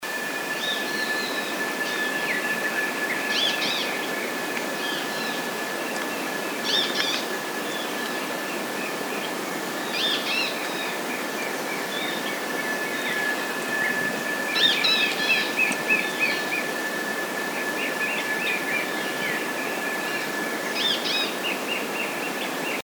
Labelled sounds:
Alagoas Antwren (Myrmotherula snowi)
- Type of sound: call
- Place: Murici, Alagoas, Brazil
- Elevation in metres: 110